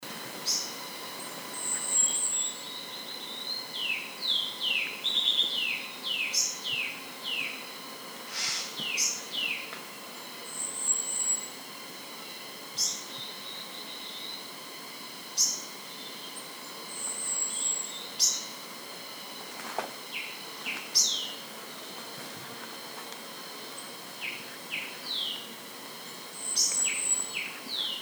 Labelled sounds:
Sulawesi Bush Warbler (Locustella castanea)
- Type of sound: call, song
- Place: Sulawesi, Lore Lindu, mid levels, Anaso Trail, North Lore, Poso, Indonesia
- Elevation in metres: 2100
- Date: 2014-08-14 09:56